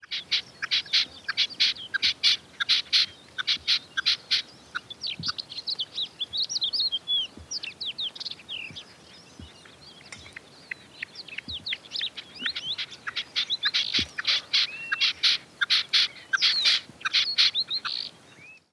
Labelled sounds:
Red-legged Partridge (Alectoris rufa)
- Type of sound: song
- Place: Tanoeiro, Castro Marim, Faro, Portugal
- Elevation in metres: 80
- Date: 2020-05-02 20:18